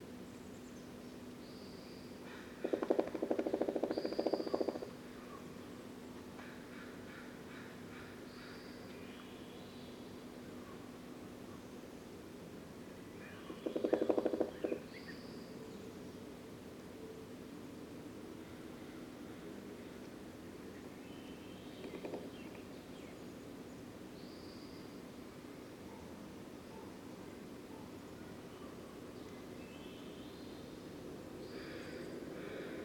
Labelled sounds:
Pileated Woodpecker (Dryocopus pileatus)
- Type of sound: call, drumming
- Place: Porpoise Bay (near Sechelt), Sunshine Coast Regional District, British Columbia, Canada
- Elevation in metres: 30
- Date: 2000-07-20 07:30
- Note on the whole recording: quiet drumming then calls before taking flight